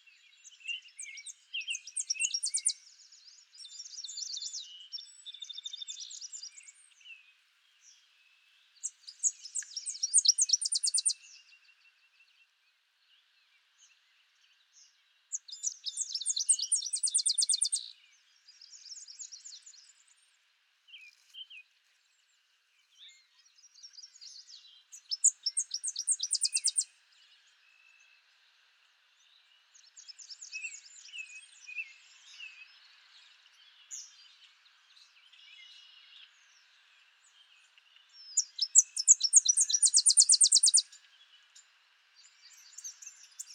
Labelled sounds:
Tennessee Warbler (Leiothlypis peregrina)
- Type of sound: song